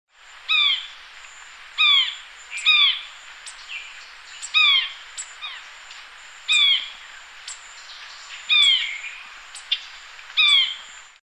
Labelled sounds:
Dusky-chested Flycatcher (Myiozetetes luteiventris)
- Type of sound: call
- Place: Gavilan road, Amazonas, Venezuela
- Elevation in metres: 100
- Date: 1997-03-28 11:00
- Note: ID certainty 100%. (Archiv. tape 58 side A track 23 seq. A)